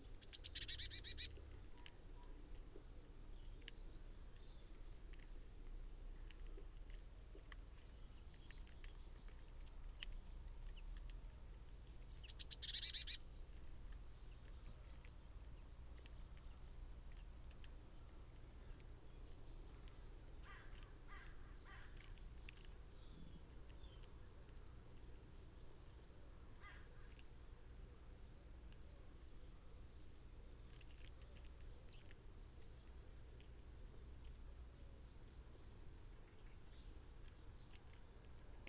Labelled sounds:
Eurasian Blue Tit (Cyanistes caeruleus)
- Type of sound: call